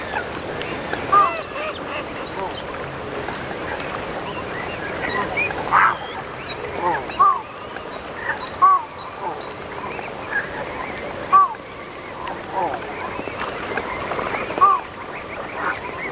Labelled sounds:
Eurasian Bittern (Botaurus stellaris)
- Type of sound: nocturnal flight call
- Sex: female, male
- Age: adult
- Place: Gmina Kórnik, Poznański, wielkopolskie, Poland
- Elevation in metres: 80
- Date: 2020-04-24 21:00
- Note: Two bitterns seen at two different nights flying one after another or chasing one another with two different nocturnal flight calls. One higher-pitched. I looked like courtship flight. Is it possible to tell that one of them was female and another male? Which was the higher-pitched?